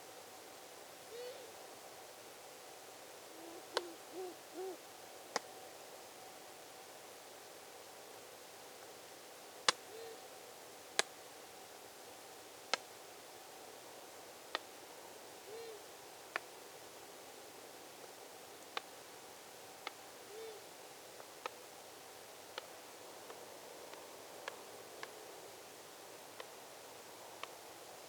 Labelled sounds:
Long-eared Owl (Asio otus)
- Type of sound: duet, song
- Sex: female, male
- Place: Chassey, Côte-d'Or, Bourgogne-Franche-Comté, France
- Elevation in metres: 320
- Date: 2023-03-05 03:36